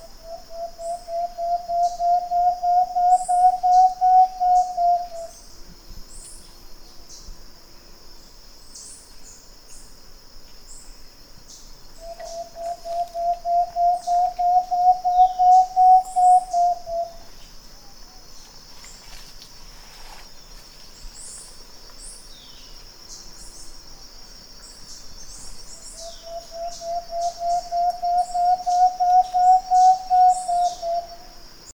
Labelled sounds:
Plain-backed Antpitta (Grallaria haplonota)
- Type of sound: song